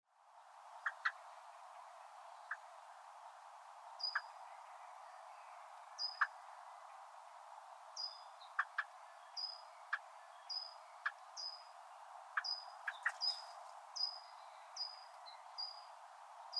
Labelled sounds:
Common Blackbird (Turdus merula)
- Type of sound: call
- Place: Clingendael Sterrebos e.o, Wassenaar, ZH, Netherlands
- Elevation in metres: 0
- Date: 2014-03-27 19:10